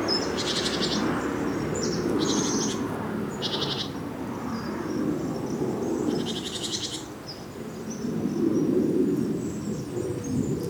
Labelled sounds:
Great Tit (Parus major)
- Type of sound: call